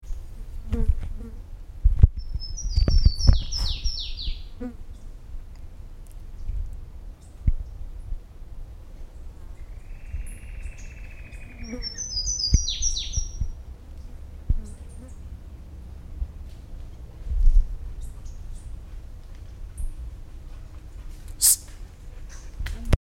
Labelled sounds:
Flavescent Warbler (Myiothlypis flaveola)
- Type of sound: call
- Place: Israelândia, Israelândia, Goiás, Brazil
- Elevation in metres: 420
- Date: 2017-03-11 08:14